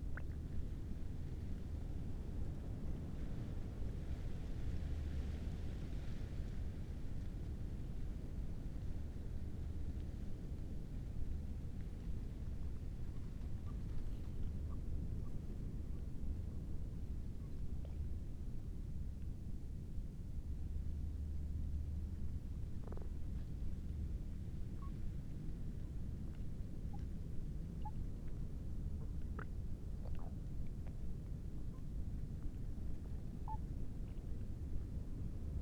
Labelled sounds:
Common Frog (Rana temporaria)
- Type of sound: advertisement call